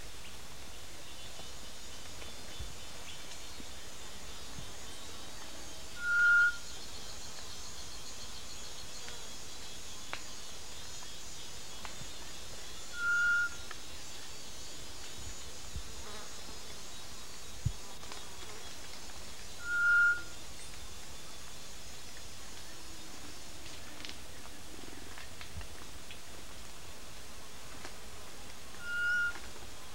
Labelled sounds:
Cinereous Tinamou (Crypturellus cinereus)
- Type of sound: Song